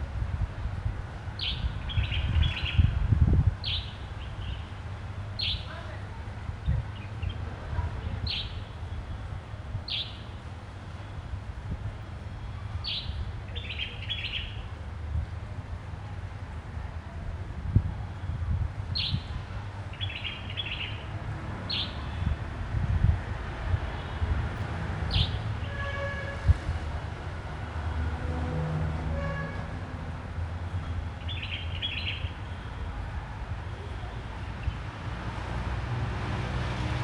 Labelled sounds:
Northern Grey-headed Sparrow (Passer griseus)
- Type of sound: call
- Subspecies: griseus
- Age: adult
- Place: Freetown, Western Area Urban, Western Area, Sierra Leone
- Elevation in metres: 20
- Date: 2023-09-08 16:00
- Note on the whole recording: No filters. Calling from roof top, Common Bulbul in background